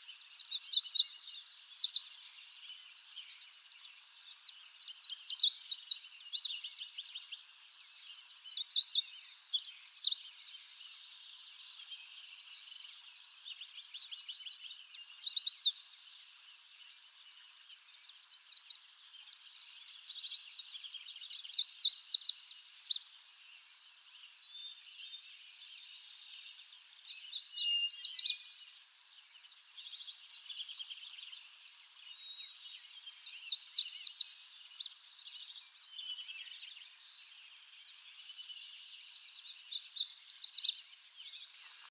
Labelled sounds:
American Yellow Warbler (Setophaga aestiva)
- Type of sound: dawn song